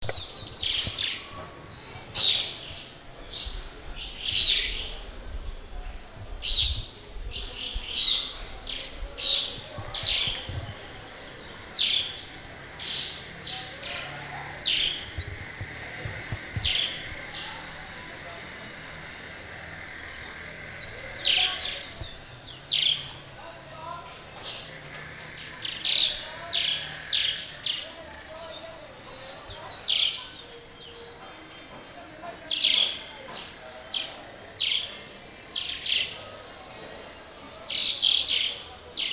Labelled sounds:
Grey-breasted Martin (Progne chalybea)
- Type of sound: song
- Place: Lloró, Chocó, Colombia
- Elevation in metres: 50
- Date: 2014-12-16 08:41
- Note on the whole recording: Here, both bird species (Progne chalybea and Palm Tanager) can be listened. It´s a bit hard to know which one would be the ¨main voice¨ or the ¨principal voice¨of the recording. But given that the recording was meant to be for Progne chalybea,I put it in the list of recordings for this specie